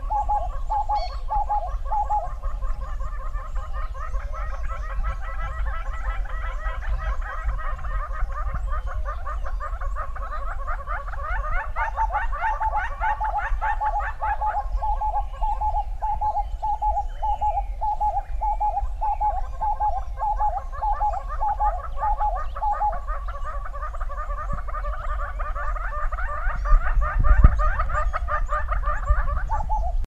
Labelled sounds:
Northern Red-billed Hornbill (Tockus erythrorhynchus)
- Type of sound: call